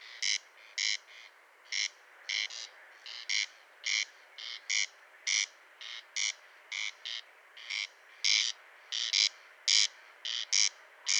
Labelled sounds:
Corn Crake (Crex crex)
- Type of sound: song